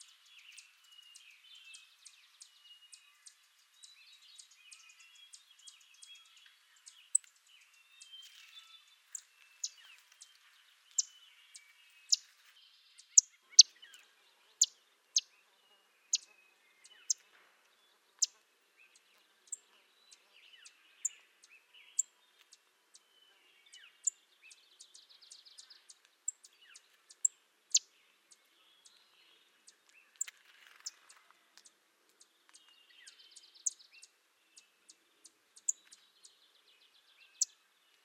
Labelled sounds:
Grace's Warbler (Setophaga graciae)
- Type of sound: call